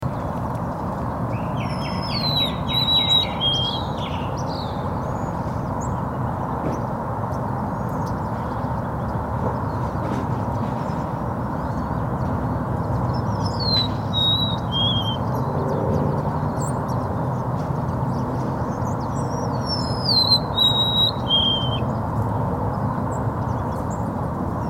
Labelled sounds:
Golden-crowned Sparrow (Zonotrichia atricapilla)
- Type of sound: song
- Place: East Portal Park (near Sacramento), Sacramento County, California, United States
- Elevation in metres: 10
- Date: 2021-03-27 08:30